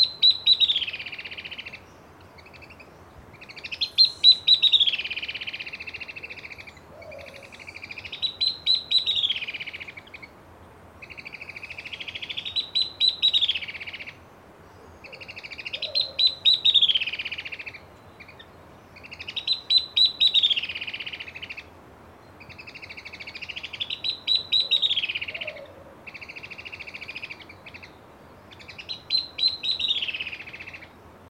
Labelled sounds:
Line-cheeked Spinetail (Cranioleuca antisiensis)
- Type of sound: song